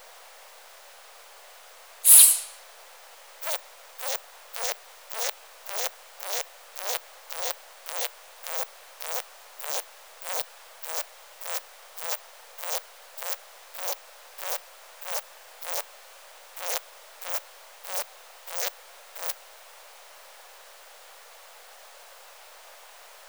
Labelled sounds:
Orbelicos Bright Bush-cricket (Poecilimon orbelicus)
- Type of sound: calling song
- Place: Kavalla, Pangaion mountains, Greece
- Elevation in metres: 1100
- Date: 1980-07-11